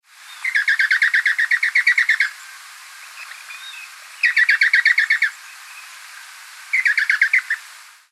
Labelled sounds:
Pearly-vented Tody-Tyrant (Hemitriccus margaritaceiventer)
- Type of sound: song
- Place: Campo Maria, Hayes, Paraguay
- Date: 2000-02-25